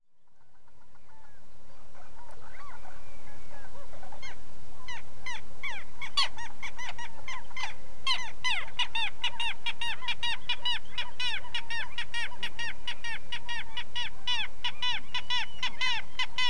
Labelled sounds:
Little Gull (Hydrocoloeus minutus)
- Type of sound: call
- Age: adult
- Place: Robertsfors Ö, Robertsfors Municipality, Västerbottens län, Sweden
- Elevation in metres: 0
- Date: 2021-07-04 01:00
- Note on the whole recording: Passive recording with Acoustic Devices SM Mini